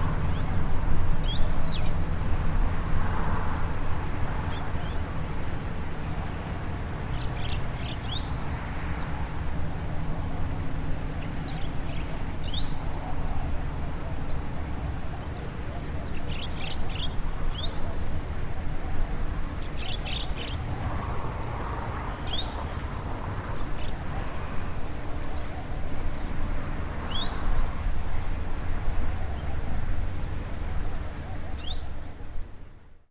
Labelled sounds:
Common Rosefinch (Carpodacus erythrinus)
- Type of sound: call